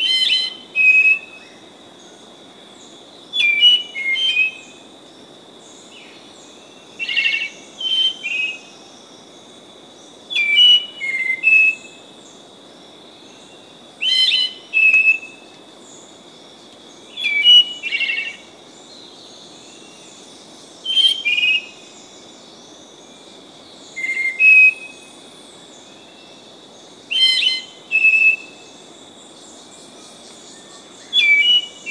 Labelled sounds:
Speckled Nightingale-Thrush (Catharus maculatus)